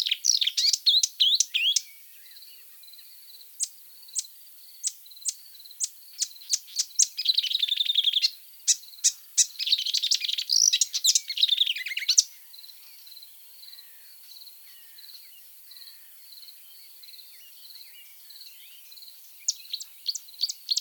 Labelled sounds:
Marsh Warbler (Acrocephalus palustris)
- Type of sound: song